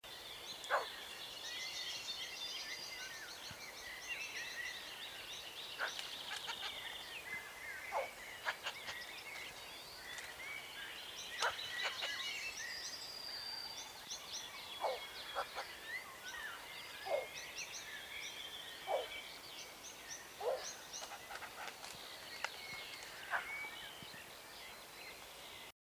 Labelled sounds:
Common Cuckoo (Cuculus canorus)
- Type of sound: call
- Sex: male
- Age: adult
- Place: Fallow land along "Niederneuendorfer Kanal", Germany
- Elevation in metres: 30
- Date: 2021-05-15 13:05
- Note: Barking and laughing calls uttered close to reed-warblers habitat in reeds near small canal. I had the impression that a second bird (presumably female) was present. See also XC651414 from UK identified as male call. Definitely same bird as in XC652289